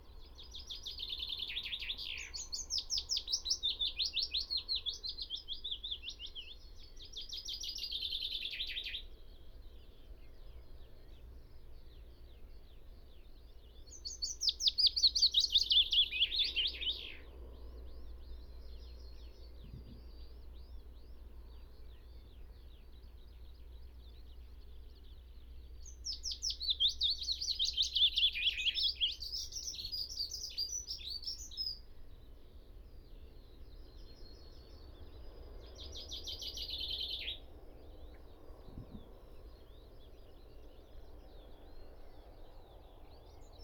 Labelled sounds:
Willow Warbler (Phylloscopus trochilus)
- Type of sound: song
- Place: Ryedale District (near West Lutton), North Yorkshire, England, United Kingdom
- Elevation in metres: 100
- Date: 2017-06-02 06:52